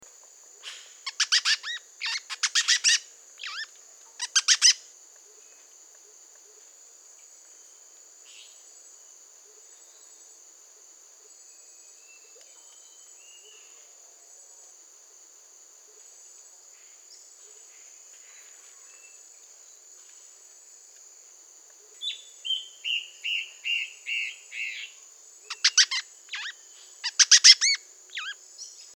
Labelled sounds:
Brown Nunlet (Nonnula brunnea)
- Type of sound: call
- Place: Allpahuayo-Mishana Reserve, Loreto, Peru
- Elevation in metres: 150
- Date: 2009-12-29 07:30